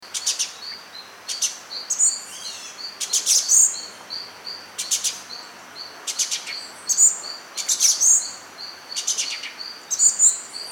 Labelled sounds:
Ochre-breasted Tanager (Chlorothraupis stolzmanni)
- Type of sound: call
- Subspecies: stolzmanni
- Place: Buenaventura NR, El Oro, Ecuador
- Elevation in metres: 500
- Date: 2018-03-24